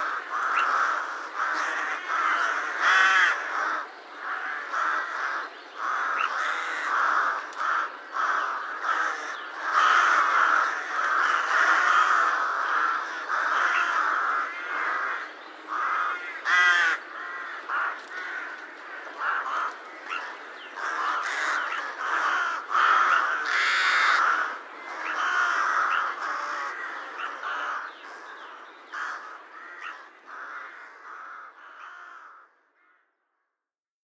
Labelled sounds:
Rook (Corvus frugilegus)
- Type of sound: call